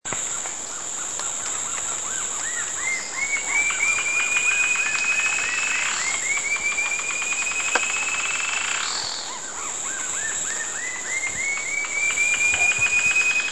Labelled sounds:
Blue-necked Jacamar (Galbula cyanicollis)
- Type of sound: song
- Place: Tapajós National Forest, Brazil
- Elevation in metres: 40
- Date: 2001-06-12 10:00
- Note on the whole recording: two individuals, excited, in land forest. after playback